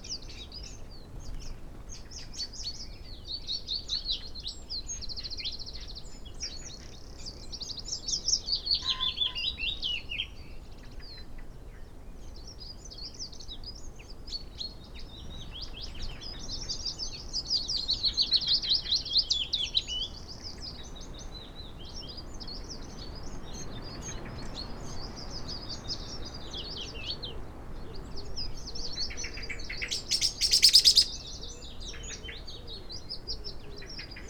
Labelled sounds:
Willow Warbler (Phylloscopus trochilus)
- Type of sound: song